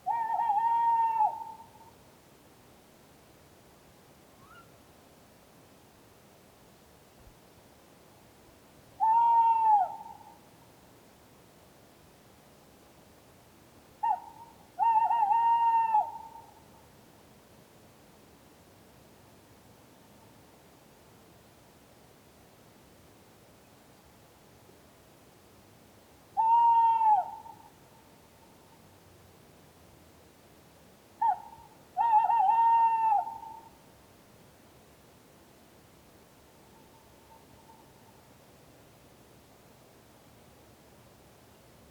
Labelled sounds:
Tawny Owl (Strix aluco)
- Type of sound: song